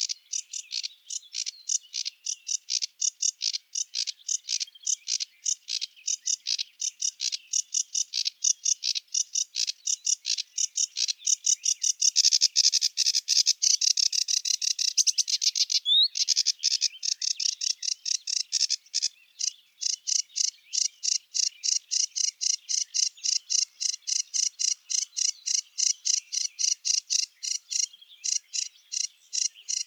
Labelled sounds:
Sedge Warbler (Acrocephalus schoenobaenus)
- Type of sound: song